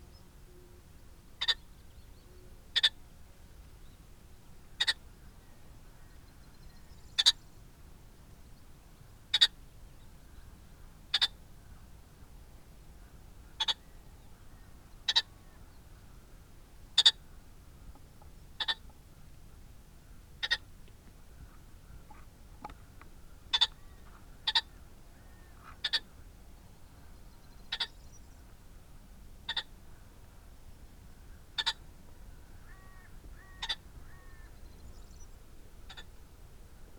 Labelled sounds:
Common Pheasant (Phasianus colchicus)